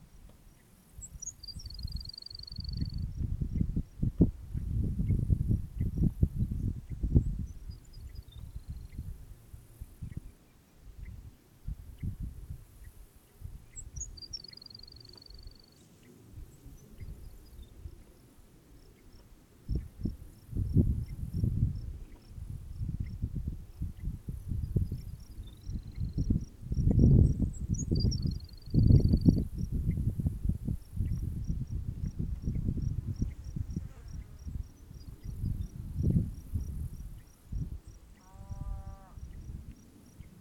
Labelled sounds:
Baird's Sparrow (Centronyx bairdii)
- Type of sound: song
- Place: Soapstone Praire Natural Area Plover Trail, Larimer County, Colorado, United States
- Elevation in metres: 1800
- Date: 2016-07-15 10:00
- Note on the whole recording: Bird singing from an exposed perch in a wet meadow within the shortgrass prairie ecosystem. A second Baird's Sparrow is heard singing in the background, and two other males were singing from adjacent territories along the Plover Trail, but not recorded. These birds are located about 0.5 - 1.0 miles from a cluster of 5-8 singing males located to the northwest along the Pronghorn Loop trail. Recording not altered